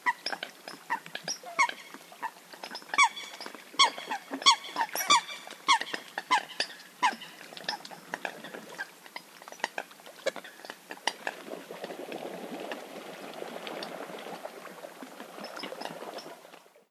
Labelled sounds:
Eurasian Coot (Fulica atra)
- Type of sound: call